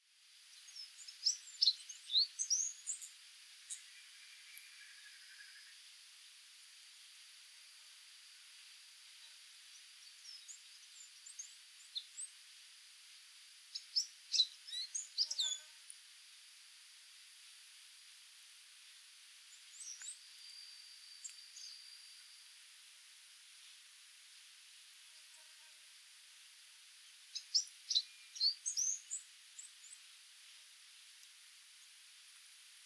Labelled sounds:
Red-cheeked Cordon-bleu (Uraeginthus bengalus)
- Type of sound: call, song
- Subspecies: bengalus
- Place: Dindefelo-Segou, Kédougou, Senegal
- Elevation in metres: 160
- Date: 2018-02-27 16:30